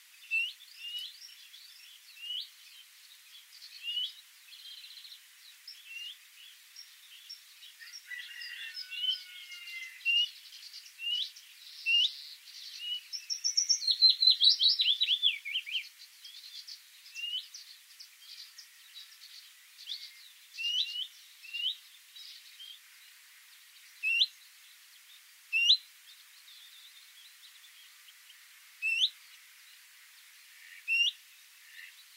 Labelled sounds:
Willow Warbler (Phylloscopus trochilus)